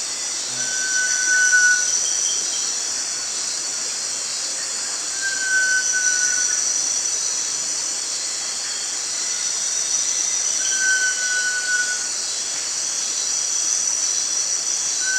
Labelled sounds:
Sunbittern (Eurypyga helias)
- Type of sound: song